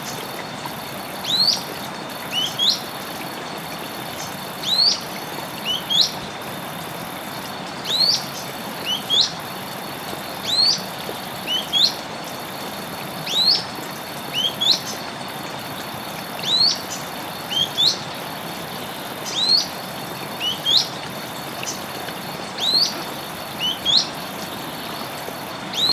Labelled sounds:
Ochre-cheeked Spinetail (Synallaxis scutata)
- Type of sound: song